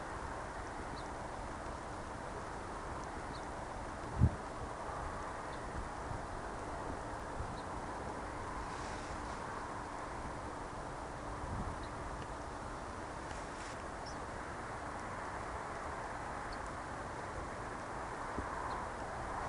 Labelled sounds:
Ortolan Bunting (Emberiza hortulana)
- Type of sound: flight call
- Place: Hochfläche östlich Hochdorf an der Enz bei Ludwigsburg, Baden-Württemberg, Germany
- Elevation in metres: 340
- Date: 2018-08-16 08:00
- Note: Migrating southwest